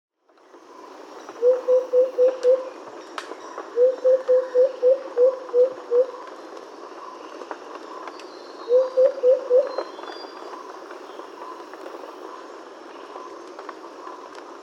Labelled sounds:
Black Laughingthrush (Melanocichla lugubris)
- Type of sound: song
- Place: Base of Old road to Fraser's Hill. The Gap, Pahang, Malaysia
- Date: 2014-05-27 07:45